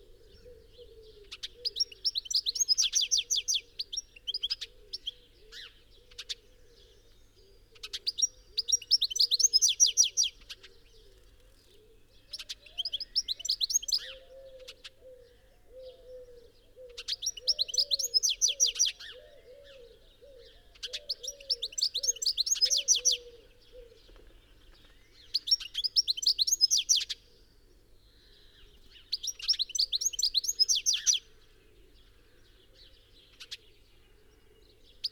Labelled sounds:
European Goldfinch (Carduelis carduelis)
- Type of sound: song